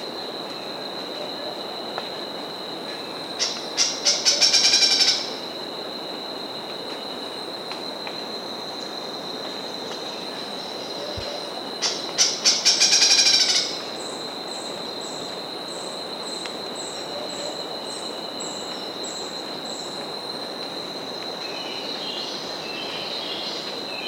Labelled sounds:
Lineated Foliage-gleaner (Syndactyla subalaris)